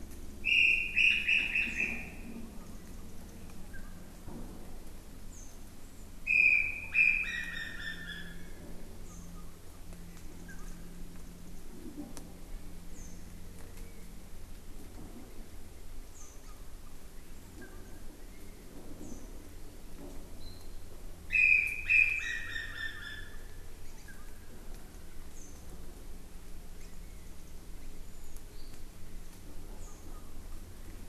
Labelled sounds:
Brown Tinamou (Crypturellus obsoletus)
- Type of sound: song